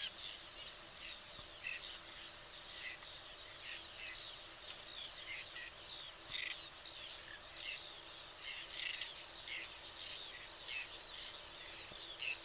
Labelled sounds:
Yellow-crowned Bishop (Euplectes afer)